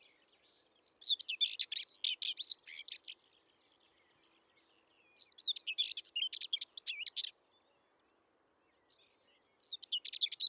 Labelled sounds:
Common Whitethroat (Curruca communis)
- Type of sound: song
- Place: Davron, Yvelines, Île-de-France, France
- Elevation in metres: 120
- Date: 2020-04-09 07:00